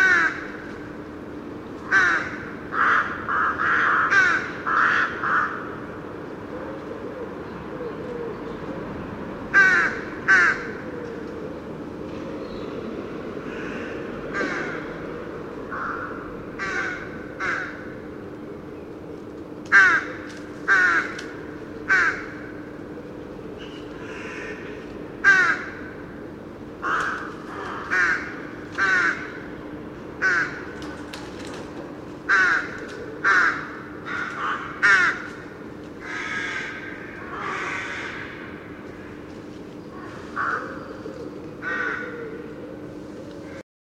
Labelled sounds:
Rook (Corvus frugilegus)